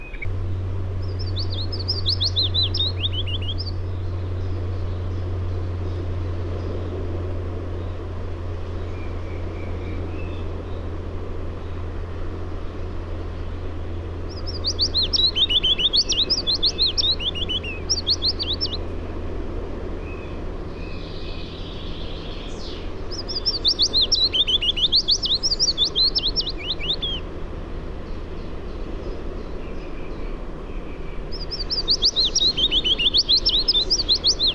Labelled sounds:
Willow Warbler (Phylloscopus trochilus)
- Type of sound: song
- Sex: male
- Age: adult
- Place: Sternö, Karlshamn, Blekinge län, Sweden
- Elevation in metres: 20
- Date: 2016-05-24 20:00